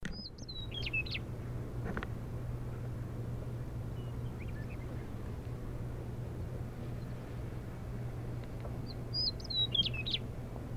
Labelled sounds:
Western Meadowlark (Sturnella neglecta)
- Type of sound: song
- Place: Kevin Rim, Toole County, Montana, United States
- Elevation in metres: 1200
- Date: 2015-04-21 07:46